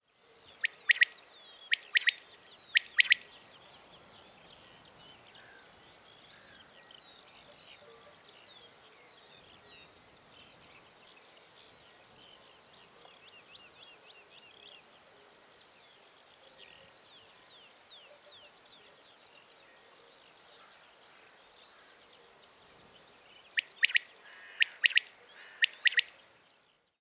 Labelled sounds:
Common Quail (Coturnix coturnix)
- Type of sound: song
- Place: Trizac, Cantal, Auvergne-Rhône-Alpes, France
- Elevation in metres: 1200
- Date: 2017-07-11 08:50
- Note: Same bird as XC397048 and XC397049. High-pass filtered (1000Hz, 6dB)